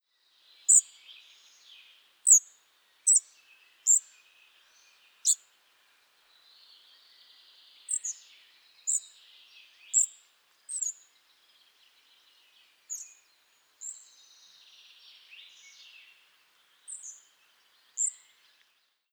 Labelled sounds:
Spotted Flycatcher (Muscicapa striata)
- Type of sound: song
- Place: Tartu, Tartu City, Tartu maakond, Estonia
- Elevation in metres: 60
- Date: 2021-06-05 10:00